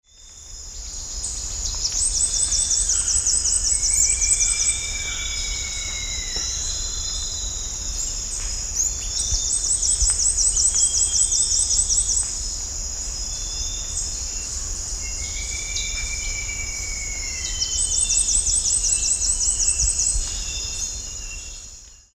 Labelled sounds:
Grey-mantled Wren (Odontorchilus branickii)
- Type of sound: song
- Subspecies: minor
- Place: Esmeraldas: Corriente Grande, Salto del Bravo, Río Bravo, Ecuador
- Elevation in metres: 300
- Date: 2001-05-28